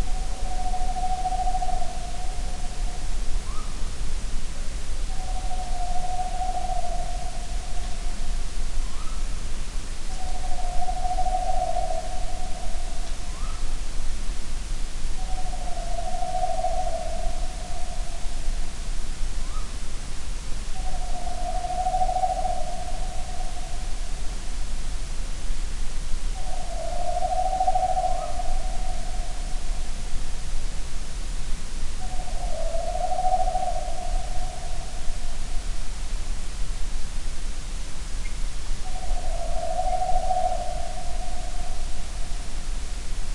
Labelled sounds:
Tawny Owl (Strix aluco)